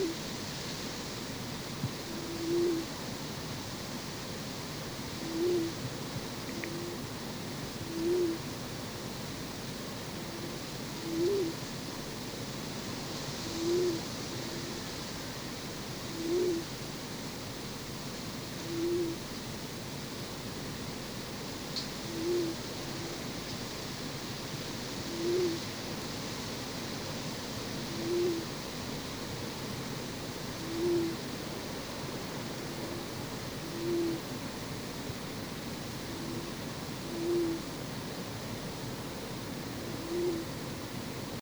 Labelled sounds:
White-throated Quail-Dove (Zentrygon frenata)
- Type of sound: song